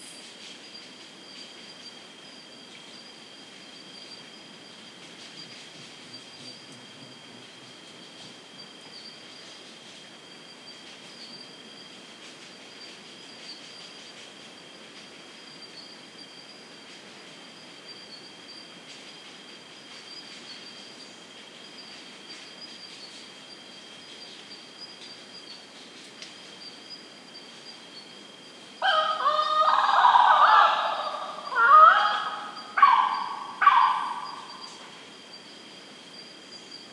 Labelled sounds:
Orange-footed Scrubfowl (Megapodius reinwardt)
- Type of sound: song